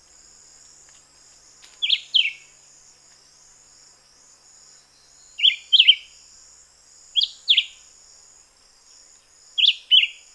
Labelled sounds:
Black-whiskered Vireo (Vireo altiloquus)
- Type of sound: song